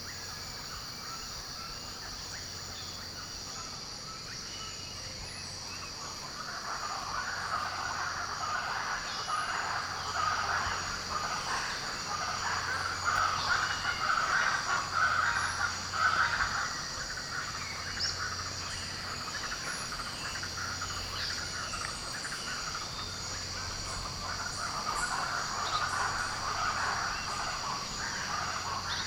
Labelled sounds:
Speckled Chachalaca (Ortalis guttata)
- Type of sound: flock